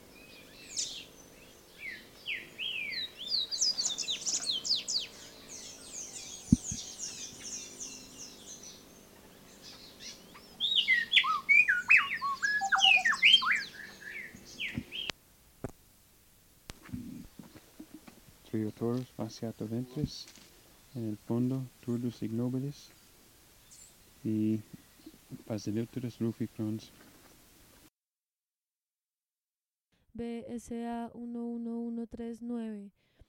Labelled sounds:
Black-bellied Wren (Pheugopedius fasciatoventris)
- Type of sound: duet